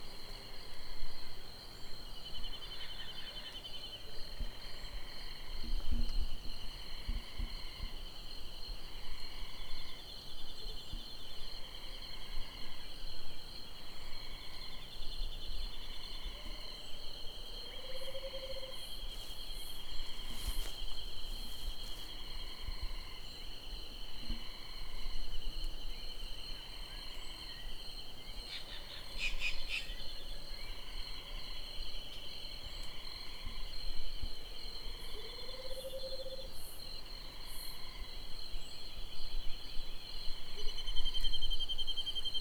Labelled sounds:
Stiles's Tapaculo (Scytalopus stilesi)
- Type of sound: song
- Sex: male
- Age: adult
- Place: Andes, Heliconia, Antioquia, Colombia
- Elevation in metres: 1900
- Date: 2017-07-03 06:00
- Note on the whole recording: Male heard on forest edge of andean pre montane forest, from the ground. Also G.guatimalensis at background. I amplify the cut. Based in point counts that I did, I estimate that the local population here is at least 4 breeding pairs in this small forest fragment